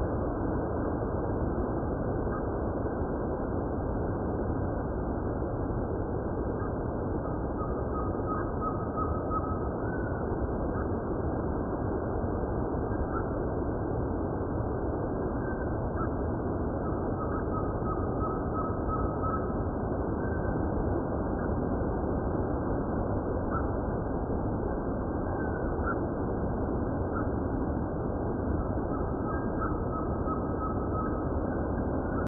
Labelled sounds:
Bar-tailed Trogon (Apaloderma vittatum)
- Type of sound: call